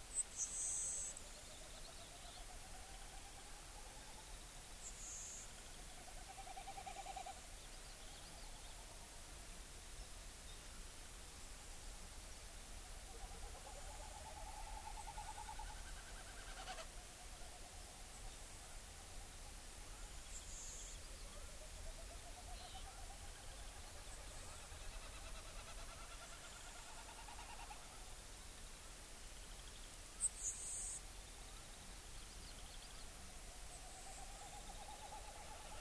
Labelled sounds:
Wilson's Snipe (Gallinago delicata)